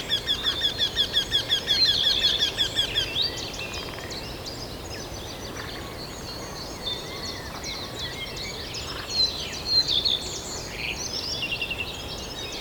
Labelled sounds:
Eurasian Wryneck (Jynx torquilla)
- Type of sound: song